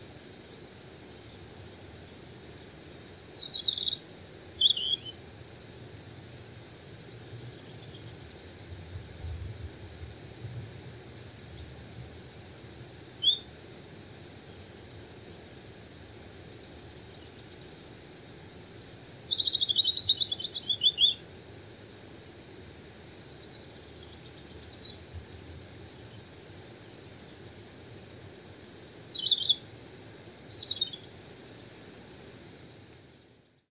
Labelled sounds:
European Robin (Erithacus rubecula)
- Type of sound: song